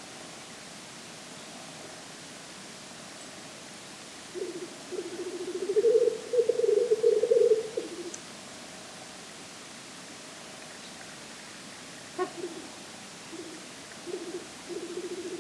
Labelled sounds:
Black Grouse (Lyrurus tetrix)
- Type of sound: song